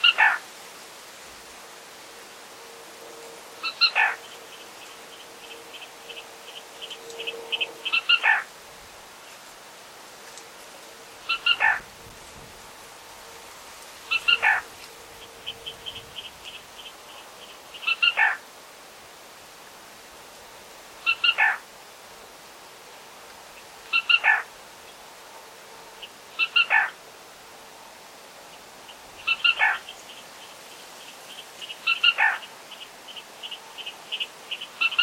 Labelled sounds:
Black Rail (Laterallus jamaicensis)
- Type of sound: song